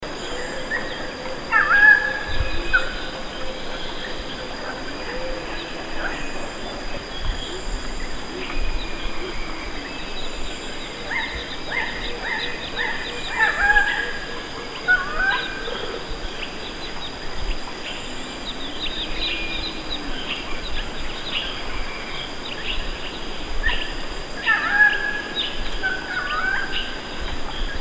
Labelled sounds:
Melanesian Megapode (Megapodius eremita)
- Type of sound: song
- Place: Chupukama Ridge Guadalcanal 1320m, Solomon Islands
- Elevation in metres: 1200
- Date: 2015-09-15 15:17